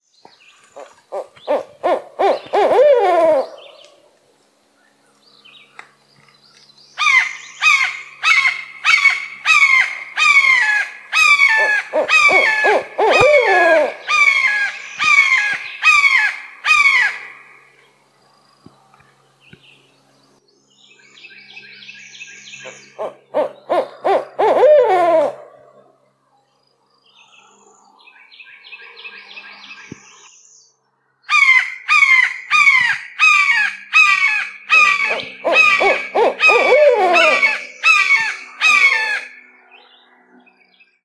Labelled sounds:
Barred Owl (Strix varia)
- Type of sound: song
- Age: adult
- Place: Steinhatchee Springs Unit SRWMD, Lafayette County, Florida, United States
- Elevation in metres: 10
- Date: 2020-04-02 08:30
- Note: Barred Owl issuing "Who cooks for you" song from Water Oak (Quercus nigra) along edge of Cypress Pond in early morning. That seems to have prompted a Red-shouldered Hawk to approach to within 100 feet (or less) and call from the top of a large Slash Pine (Pinus elliotii)